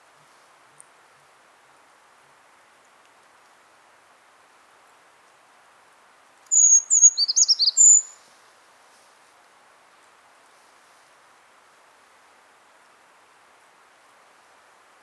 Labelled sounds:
Brown Creeper (Certhia americana)
- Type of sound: song
- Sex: male
- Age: adult
- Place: Big Pine Canyon, Inyo County, California, United States
- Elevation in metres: 2300
- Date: 2022-03-17 09:30